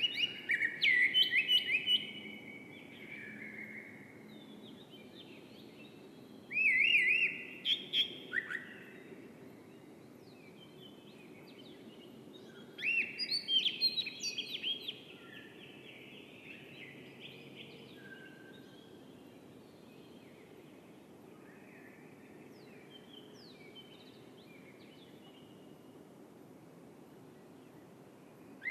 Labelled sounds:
Chinese Blackbird (Turdus mandarinus)